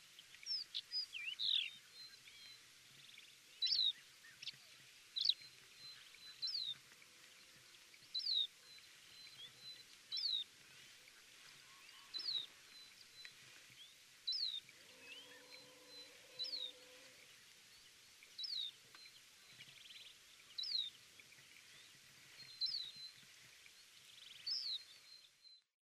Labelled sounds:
Red-capped Lark (Calandrella cinerea)
- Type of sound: display flight